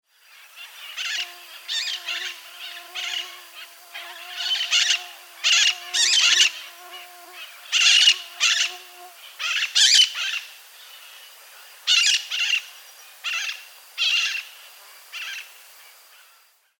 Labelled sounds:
White-eyed Parakeet (Psittacara leucophthalmus)
- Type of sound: call
- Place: Yacutinga Lodge, Andresito, Misiones, Argentina
- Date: 2005-08-14